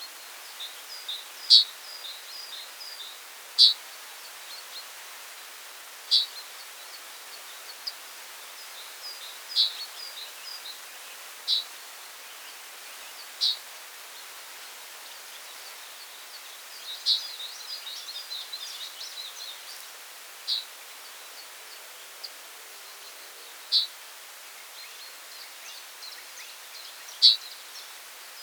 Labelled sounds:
Yellowhammer (Emberiza citrinella)
- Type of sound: alarm call
- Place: Mecklenburg-Vorpommern (near Greifswald), Mecklenburg-Vorpommern, Germany
- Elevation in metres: 0
- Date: 2021-04-19 16:50